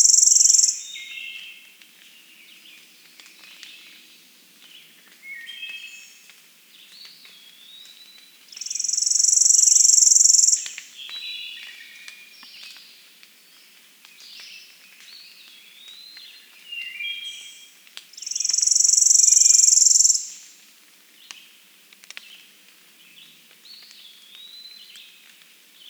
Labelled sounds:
Worm-eating Warbler (Helmitheros vermivorum)
- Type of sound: song